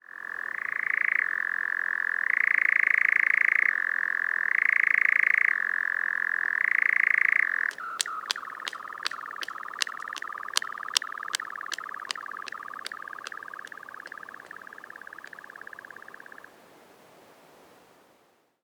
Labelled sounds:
European Nightjar (Caprimulgus europaeus)
- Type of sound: song
- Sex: male
- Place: Tooma, Jõgeva Parish, Jõgeva County, Estonia
- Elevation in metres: 80
- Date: 2023-06-30 23:30
- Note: Singing male going into flapping mode. Seen flying around. Some disturbance from the wind. hpf